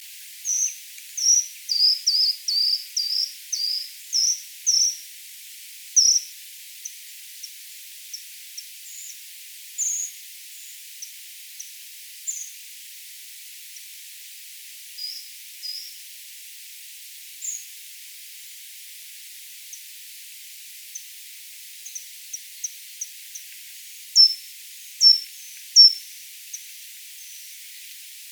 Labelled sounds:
Short-toed Treecreeper (Certhia brachydactyla)
- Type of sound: call
- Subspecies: dorotheae
- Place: Mount Olympos, Limassol, Cyprus
- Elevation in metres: 1800
- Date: 2016-07-28 16:30
- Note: typical series of high pitched calls, some faint "sit" calls and in the end some typical "tuit" calls, to my ear, calls not any different from mainland Europe birds